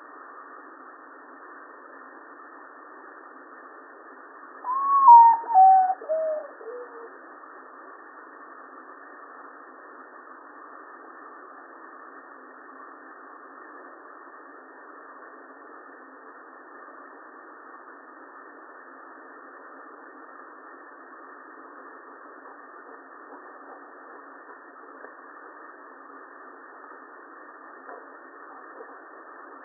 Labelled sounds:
Common Potoo (Nyctibius griseus)
- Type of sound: song